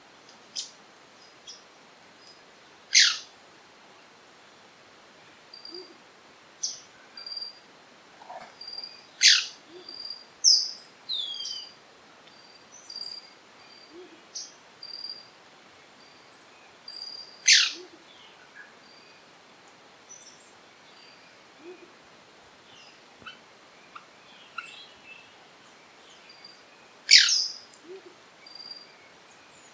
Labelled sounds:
White-bearded Manakin (Manacus manacus)
- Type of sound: call
- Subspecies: gutturosus
- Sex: female
- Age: adult
- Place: ESEC de Murici, Murici-AL, Alagoas, Brazil
- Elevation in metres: 600
- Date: 2022-01-12 7:27